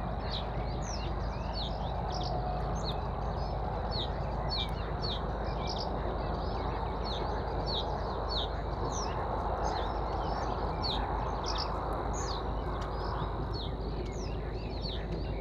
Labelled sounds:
Common Reed Bunting (Emberiza schoeniclus)
- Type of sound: song
- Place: Mykolaiv, Mykolaivs'kyi district, Lviv Oblast, Ukraine
- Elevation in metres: 280
- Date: 2023-04-28 05:30